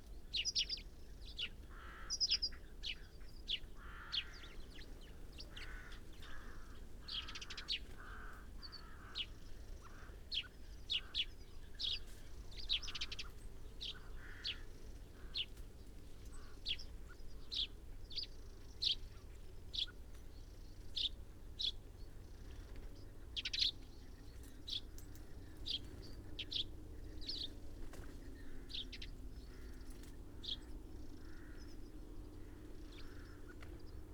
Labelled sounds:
Eurasian Tree Sparrow (Passer montanus)
- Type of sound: call